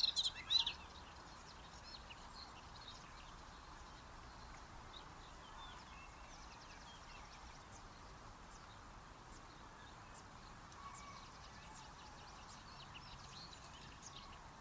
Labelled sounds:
Melodious Warbler (Hippolais polyglotta)
- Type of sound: song